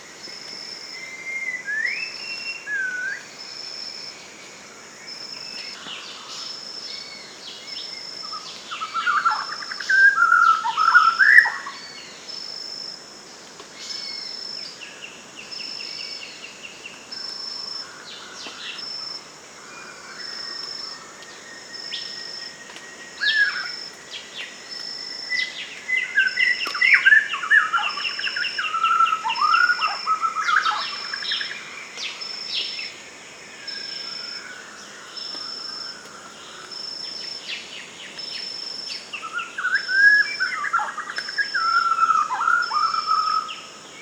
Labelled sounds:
White-crowned Shama (Copsychus stricklandii)
- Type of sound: song